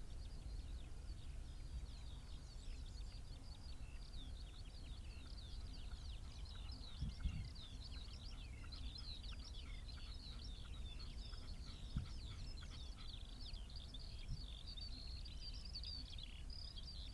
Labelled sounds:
Red-legged Partridge (Alectoris rufa)
- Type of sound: call